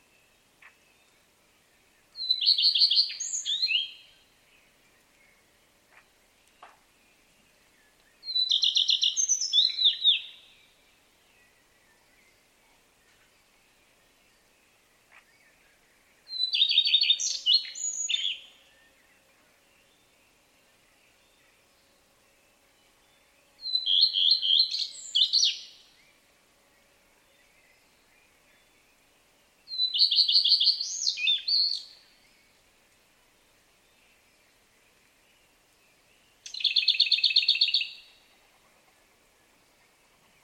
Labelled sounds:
Common Redstart (Phoenicurus phoenicurus)
- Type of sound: song